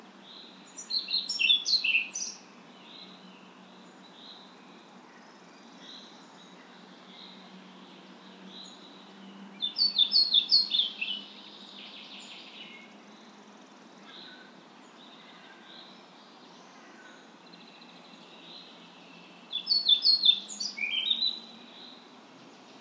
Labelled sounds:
European Pied Flycatcher (Ficedula hypoleuca)
- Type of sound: song
- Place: Berlin, Berlin, Germany
- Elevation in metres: 40
- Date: 2017-06-02 05:30